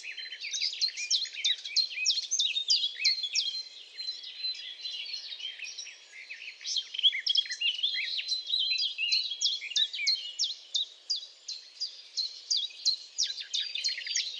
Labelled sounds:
Eurasian Blackcap (Sylvia atricapilla)